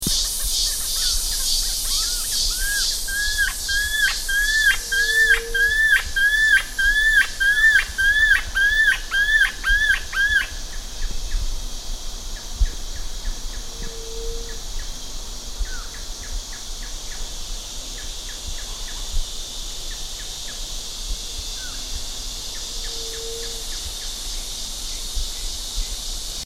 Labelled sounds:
Long-billed Woodcreeper (Nasica longirostris)
- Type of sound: call
- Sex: female, male
- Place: Estação de Pesquisa do Canguçu - Pium - Tocantins State, Brazil
- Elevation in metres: 180
- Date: 2009-11-06 10:30